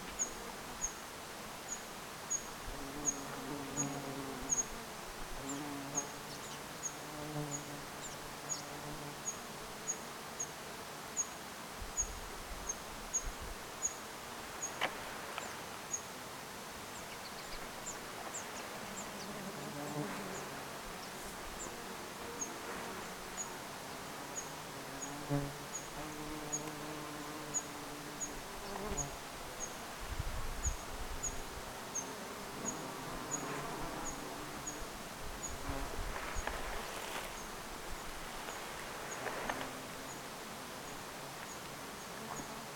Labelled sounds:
Olive-backed Pipit (Anthus hodgsoni)
- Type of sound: alarm call